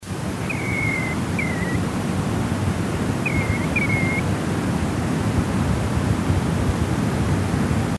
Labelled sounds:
Tawny-throated Dotterel (Oreopholus ruficollis)
- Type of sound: call
- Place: Lima: Lomas de Lachay, Peru
- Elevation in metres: 400
- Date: 1987-05-15
- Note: Tape ref. 5B 379-380